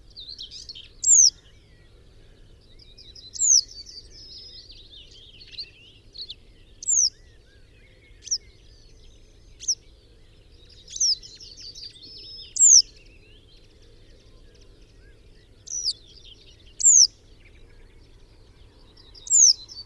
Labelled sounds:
Western Yellow Wagtail (Motacilla flava)